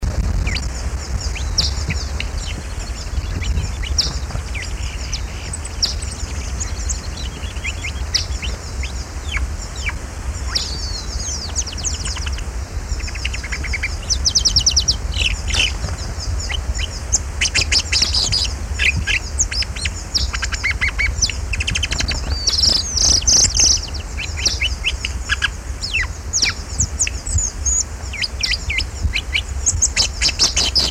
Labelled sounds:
Citron-headed Yellow Finch (Sicalis luteocephala)
- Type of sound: song
- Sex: male
- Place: Chuquisaca: 11 road km NW Tarabuco, Bolivia
- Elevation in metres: 3300
- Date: 1995-03-10
- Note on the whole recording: Collected (CBF 02814). Narrow, 2 m deep gulley in Polylepis scrub. Ref.: NK CVIB 79-95